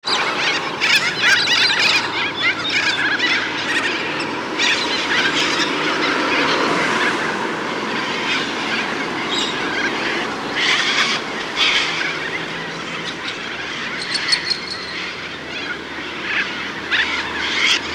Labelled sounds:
Long-billed Corella (Cacatua tenuirostris)
- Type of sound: call
- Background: Galah (Eolophus roseicapilla)
- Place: Echuca, NV Shepparton, Victoria, Australia
- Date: 2011-12-18